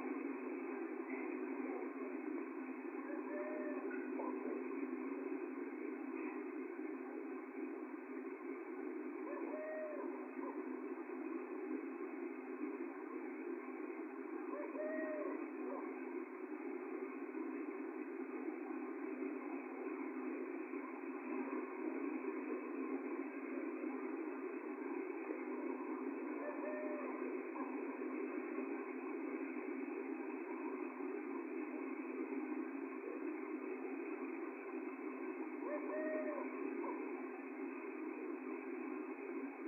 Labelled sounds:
Eurasian Collared Dove (Streptopelia decaocto)
- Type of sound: song